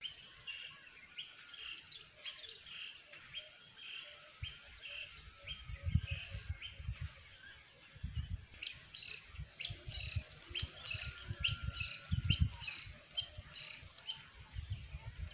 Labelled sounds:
Greater Honeyguide (Indicator indicator)
- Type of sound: subsong
- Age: juvenile
- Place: Mandegee farm, oloitoktok, Kenya
- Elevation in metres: 1500
- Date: 2020-08-27 10:47
- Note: seen in middle branches of a tree near the riverbank